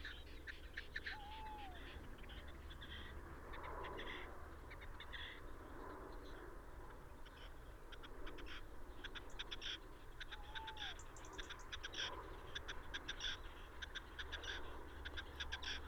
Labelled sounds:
Red-legged Partridge (Alectoris rufa)